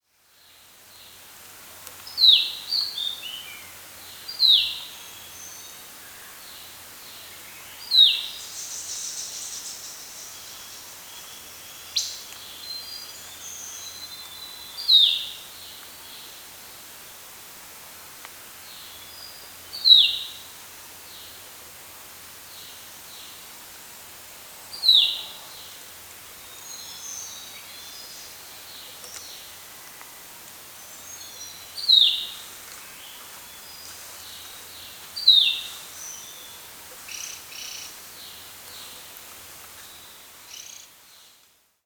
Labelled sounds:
Buff-breasted Babbler (Pellorneum tickelli)
- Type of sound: song
- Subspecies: tickelli
- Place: Tham Jia Substation, Khlong Saeng Wildlife Sanctuary, Suratthani Province, Thailand
- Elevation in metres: 140
- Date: 2016-02-14 07:10
- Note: brief 'laugh' sequence at 3sec